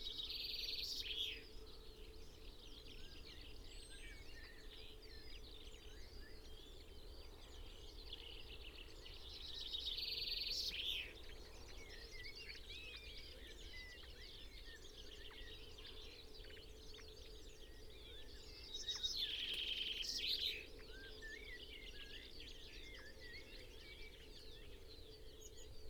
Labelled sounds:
Willow Warbler (Phylloscopus trochilus)
- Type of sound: song